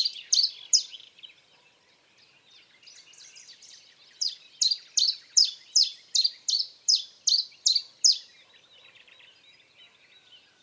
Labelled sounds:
Common Chiffchaff (Phylloscopus collybita)
- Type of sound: song